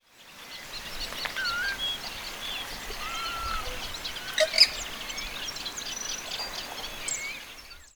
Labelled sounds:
Western Swamphen (Porphyrio porphyrio)
- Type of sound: call
- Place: Marjal dels Moros (Sagunt), Valencia, Comunidad Valenciana, Spain
- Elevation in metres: 0
- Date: 2020-06-11 11:03
- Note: Grabado en una zona inundada con isletas de carrizal y Tamarix